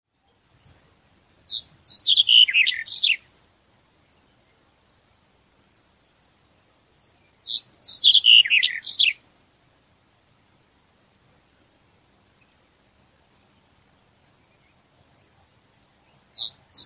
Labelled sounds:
Black-headed Bunting (Emberiza melanocephala)
- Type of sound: song
- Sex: male
- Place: Zlatinata, Strelcha, Pazardzhik Province, Bulgaria
- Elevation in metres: 460
- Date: 2016-05-04 19:23